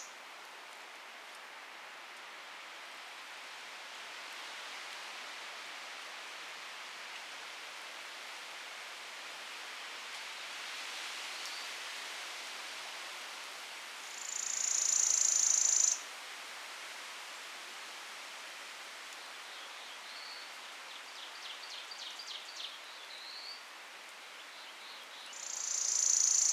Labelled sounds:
Worm-eating Warbler (Helmitheros vermivorum)
- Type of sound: song